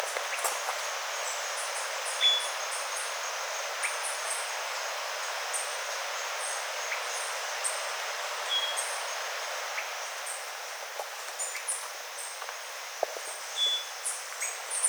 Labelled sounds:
Fiery-capped Manakin (Machaeropterus pyrocephalus)
- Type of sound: song
- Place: Quebrada Mishquiyacu, Moyobamba, San Martin, Peru
- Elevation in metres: 1100
- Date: 2023-11-16 09:30